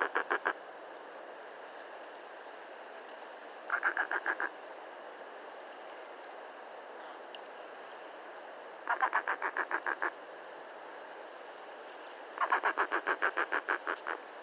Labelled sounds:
Roseate Spoonbill (Platalea ajaja)
- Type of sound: call